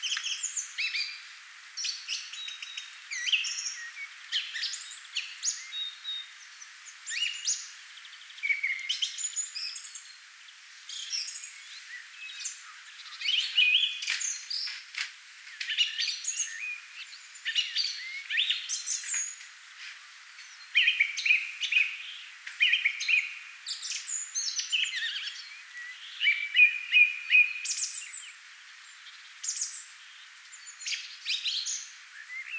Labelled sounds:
Song Thrush (Turdus philomelos)
- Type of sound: song